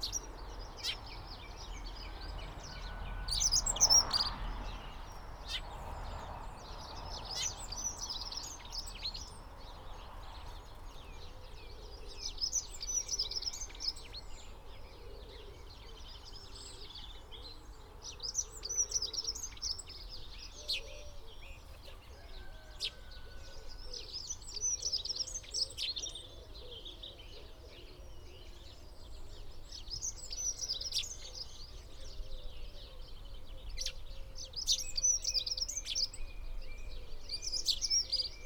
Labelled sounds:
Dunnock (Prunella modularis)
- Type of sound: song